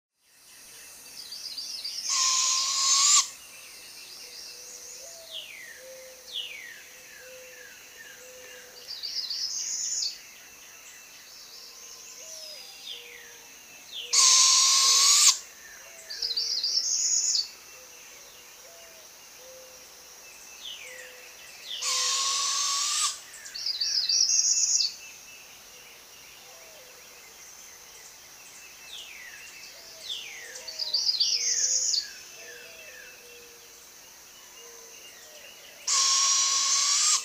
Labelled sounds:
Barred Owl (Strix varia)
- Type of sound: begging call
- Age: juvenile
- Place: Dixie Way, Scottsmoor area, Brevard County, Florida, United States
- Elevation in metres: 0
- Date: 2018-05-02 06:29
- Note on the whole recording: full-sized bird